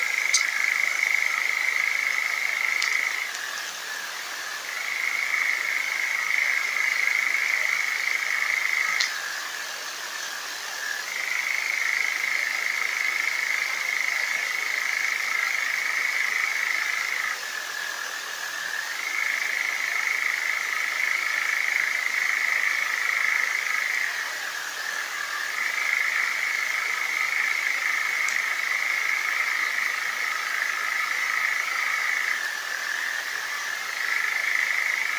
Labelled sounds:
European Nightjar (Caprimulgus europaeus)
- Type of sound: song
- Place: Gmina Milicz, milicki, Województwo dolnośląskie, Poland
- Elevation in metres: 120
- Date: 2019-07-25 03:00
- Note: Comments: Likely two bird singing in the recording. Recording modifications: High-pass filter 1000 Hz 12 dB. Normalized (DC offset, peak amplitude to -2.0 dB). Modified using Audacity. Recorded with LG K10 2017. Habitat (inc. vegetation and level): Mixed conifer forest. Recording made in a pine stand surrounded by spruce coppice. Behaviour: N/A. Sex (with ID cues): N/A. Weather and other conditions: Clear and windless night. Comments on other birds: N/A